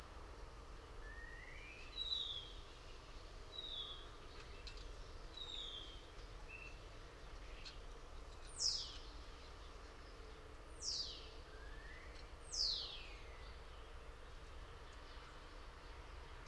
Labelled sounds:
Common Starling (Sturnus vulgaris)
- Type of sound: song
- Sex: male
- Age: adult
- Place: Rosslare Harbour, Wexford, County Wexford, Ireland
- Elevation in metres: 20
- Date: 2024-01-12 08:00